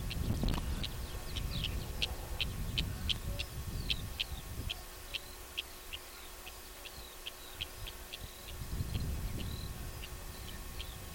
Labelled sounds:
Tibetan Partridge (Perdix hodgsoniae)
- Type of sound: call